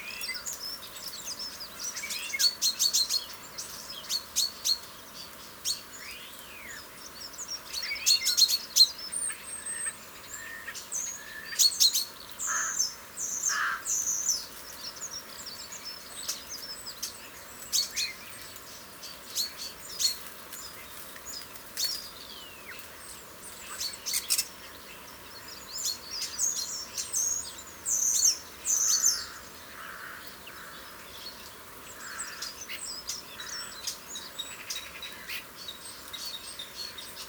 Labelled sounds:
Common Chaffinch (Fringilla coelebs)